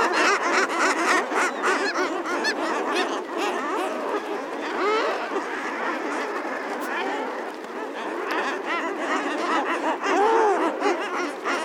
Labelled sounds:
Common Murre (Uria aalge)
- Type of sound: call